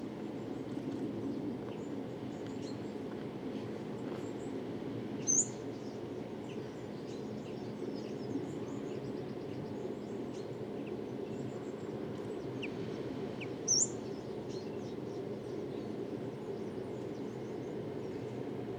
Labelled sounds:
Yellow-browed Warbler (Phylloscopus inornatus)
- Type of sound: call
- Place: Armorique Natural Regional Park (near Ouessant), Finistère, Bretagne, France
- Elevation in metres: 30
- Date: 2018-11-01 14:00